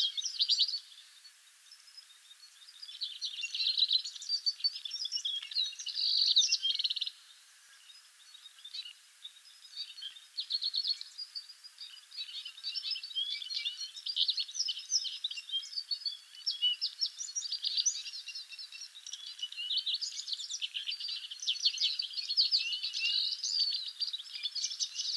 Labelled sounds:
Lawrence's Goldfinch (Spinus lawrencei)